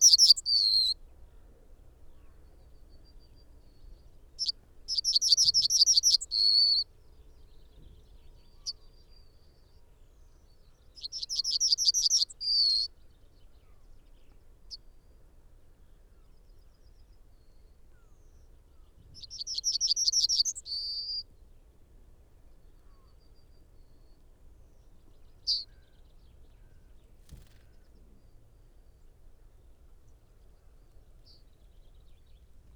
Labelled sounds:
Yellowhammer (Emberiza citrinella)
- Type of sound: song